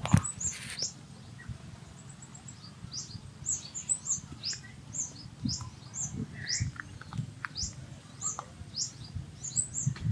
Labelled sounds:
Purple-throated Sunbird (Leptocoma sperata)
- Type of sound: call